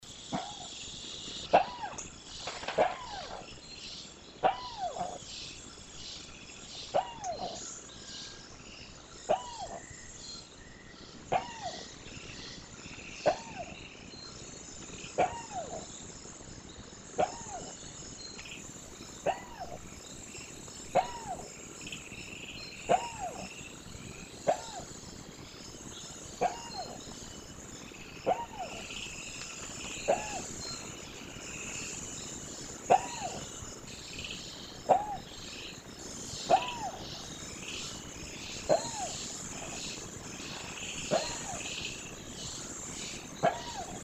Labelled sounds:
Blue-billed Curassow (Crax alberti)
- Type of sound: alarm call
- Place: RNA El Paujil, Serrania de las Quinchas, Santander, Colombia
- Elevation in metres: 550
- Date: 2005-03-07 05:30
- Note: female at nest